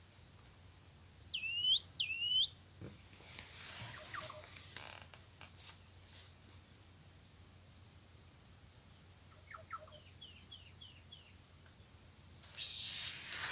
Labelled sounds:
Broad-billed Flycatcher (Myiagra ruficollis)
- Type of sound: song
- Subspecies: mimikae
- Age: adult
- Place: Fogg Dam, Litchfield Municipality, Northern Territory, Australia
- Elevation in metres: 10
- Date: 2023-11-18 09:21
- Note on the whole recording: a range of vocalisations, including weet-weet, then harsh buzz, and then (u-)teeu-teeu-teeu